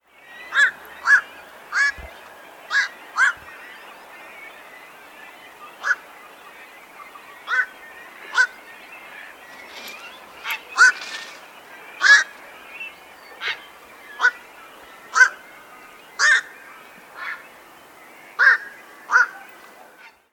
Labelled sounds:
Black-crowned Night Heron (Nycticorax nycticorax)
- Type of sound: call
- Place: Tenero, Locarno, Ticino, Switzerland
- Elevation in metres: 190
- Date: 2021-04-24 19:55
- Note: Behavior: group of birds flying out of day roosts in the evening. Modification: slight noise reduction, normalization and high pass filtering, fade in / out with Audacity